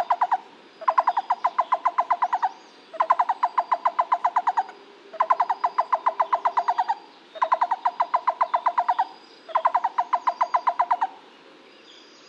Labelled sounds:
Chinese Barbet (Psilopogon faber)
- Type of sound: song